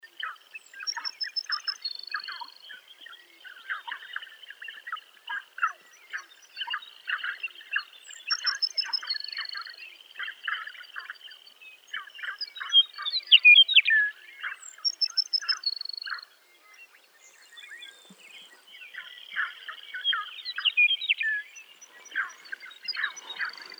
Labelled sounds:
Baird's Sparrow (Centronyx bairdii)
- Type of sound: song
- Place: Old Post No. 43 (near Fir Mountain), Division No. 3, Saskatchewan, Canada
- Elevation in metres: 850
- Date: 2014-06-08 04:21